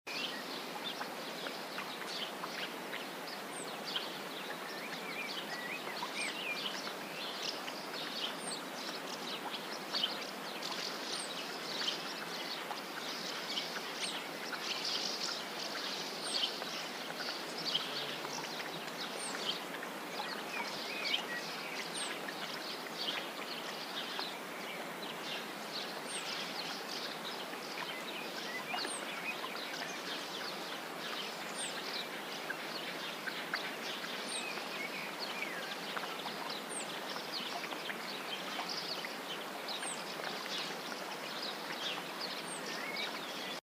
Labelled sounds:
Rock Bunting (Emberiza cia)
- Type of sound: call
- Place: ruta del agua, guillena, sevilla, andalucía, Spain
- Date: 2015-04-27
- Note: Por su insistencia en aparecer en la zona es de suponer que este ejemplar anidaba en la presa del pantano que hay en esta ruta, o tenía la intención de hacerlo